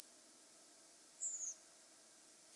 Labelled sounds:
Redwing (Turdus iliacus)
- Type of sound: nocturnal flight call
- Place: Kudowa-Zdrój, Powiat kłodzki, Dolnośląskie, Poland
- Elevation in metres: 360
- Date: 2020-10-22 21:40